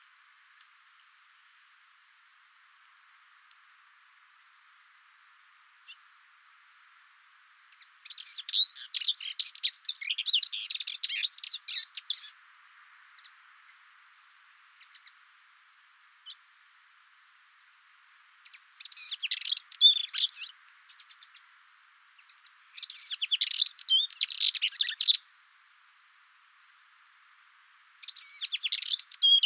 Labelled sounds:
Moltoni's Warbler (Curruca subalpina)
- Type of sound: song